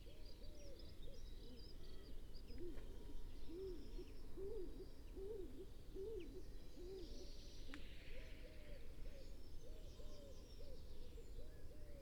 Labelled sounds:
Stock Dove (Columba oenas)
- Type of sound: call
- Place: Ryedale District (near Helperthorpe), North Yorkshire, England, United Kingdom
- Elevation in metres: 70
- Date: 2017-03-18 04:55
- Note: Stock dove call ... song ... not filtered ... parabolic ... background noise ... recorded close to nest site